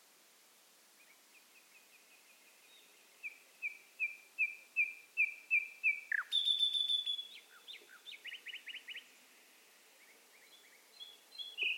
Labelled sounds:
Common Nightingale (Luscinia megarhynchos)
- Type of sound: song